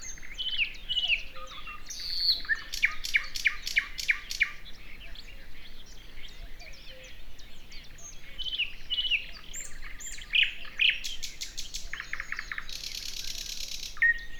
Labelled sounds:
Thrush Nightingale (Luscinia luscinia)
- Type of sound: song
- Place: Uckermark (near Schwedt/Oder), Gryfino County, Brandenburg, Germany
- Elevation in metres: 0
- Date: 2018-05-19 05:30